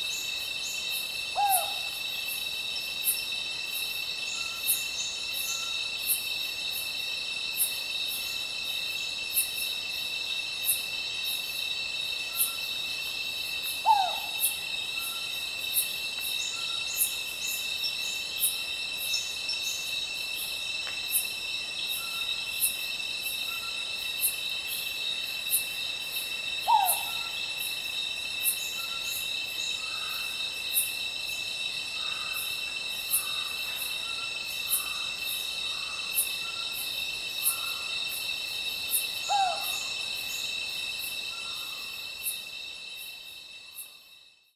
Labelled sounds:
Sunda Scops Owl (Otus lempiji)
- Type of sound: song